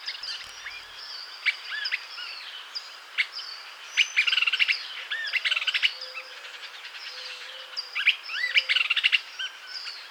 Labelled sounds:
Western Kingbird (Tyrannus verticalis)